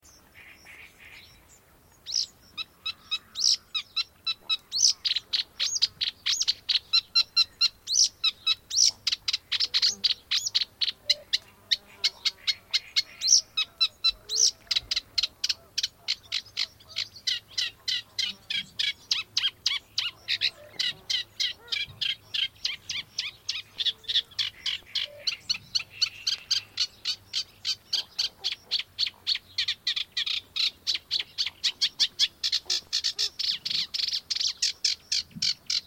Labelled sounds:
African Reed Warbler (Acrocephalus baeticatus)
- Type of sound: song
- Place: Marshes of Doñana, Spain
- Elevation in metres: 0
- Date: 2009-06-28 11:00